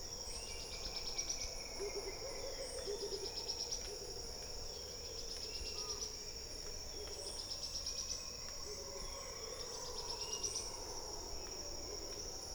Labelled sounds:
Plain Xenops (Xenops minutus)
- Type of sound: song
- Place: Pipeline Road, Soberania National Park, Panama
- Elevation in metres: 70
- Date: 2017-04-07 05:50